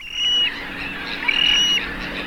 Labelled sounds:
Willet (Tringa semipalmata)
- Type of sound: call
- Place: Bolivar Flats, TX, United States
- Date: 1999-04-08 07:00
- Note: ID certainty 80%. (Archiv. tape 74 side A track 44 seq. A)